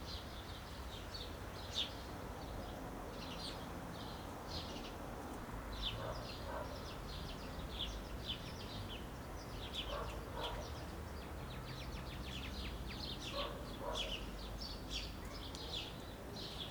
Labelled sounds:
House Sparrow (Passer domesticus)